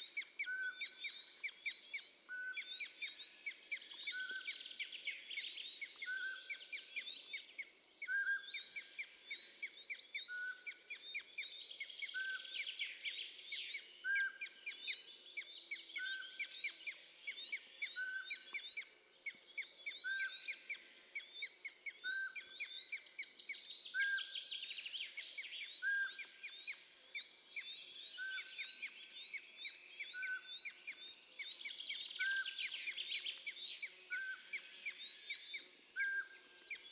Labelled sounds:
Eurasian Pygmy Owl (Glaucidium passerinum)